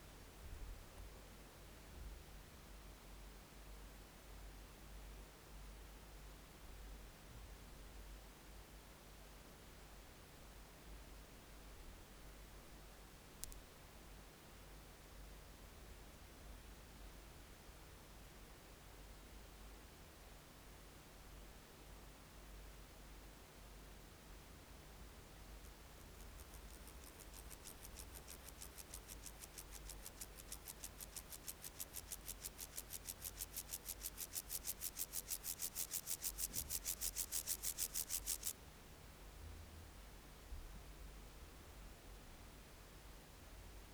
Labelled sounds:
Reissinger's Grasshopper (Chorthippus reissingeri)
- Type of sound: calling song